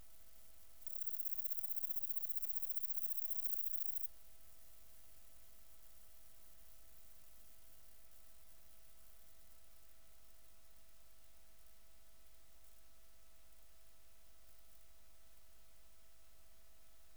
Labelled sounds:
Pyrenean Bush-cricket (Antaxius hispanicus)